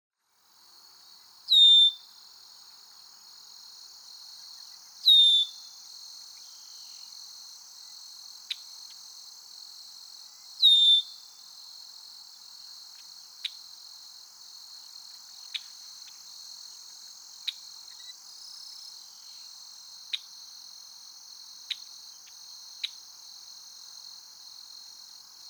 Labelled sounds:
Red-winged Blackbird (Agelaius phoeniceus)
- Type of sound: call, song
- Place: Canaveral Marsh Conservation Area, Titusville, Brevard County, Florida, United States
- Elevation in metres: 0
- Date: 2014-03-24 08:34